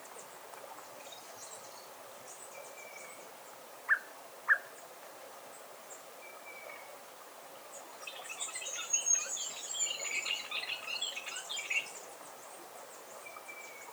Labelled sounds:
Blackish Tapaculo (Scytalopus latrans)
- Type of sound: call